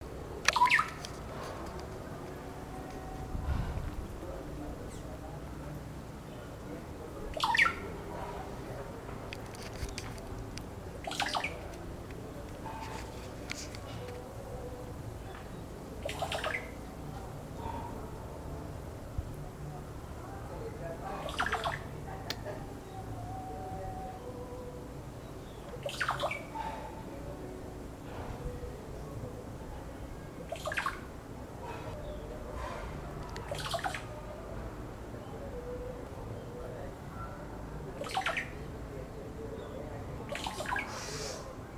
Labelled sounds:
Russet-backed Oropendola (Psarocolius angustifrons)
- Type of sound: song, música y voces humanas
- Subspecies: angustifrons
- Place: Leticia, Leticia, Amazonas, Colombia
- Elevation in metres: 94
- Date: 2018-09-29 08:00